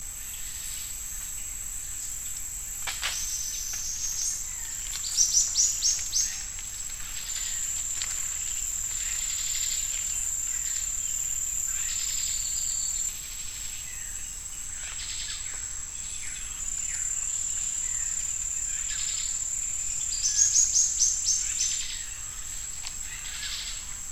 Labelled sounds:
Plain Xenops (Xenops minutus)
- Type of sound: song
- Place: Carajás, Salobo area, Pará, Brazil
- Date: 2005-01-19 11:00
- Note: ID certainty 90%. (Archiv. tape 356 side A track 16 seq. A)